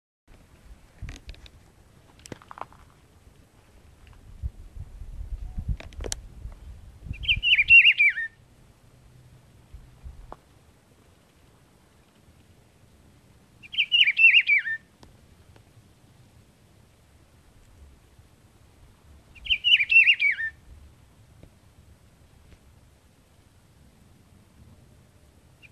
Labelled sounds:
Rufous-browed Peppershrike (Cyclarhis gujanensis)
- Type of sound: song
- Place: Gravado no Olho Dagua Mago-Pão de Açúcar-Alagoas-Brasil, Brazil
- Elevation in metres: 700
- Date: 2012-06-10 09:19
- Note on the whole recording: cantava em uma craibeira